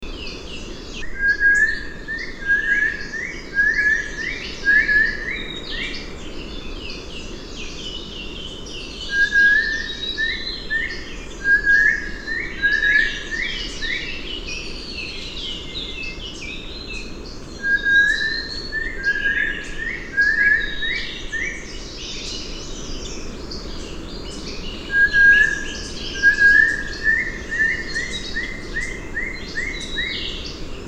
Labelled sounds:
Rufous-throated Partridge (Arborophila rufogularis)
- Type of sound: song
- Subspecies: annamensis
- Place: Lang Bian mountain reserve, Lâm Đồng, Vietnam
- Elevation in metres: 1800
- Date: 2017-02-08 09:00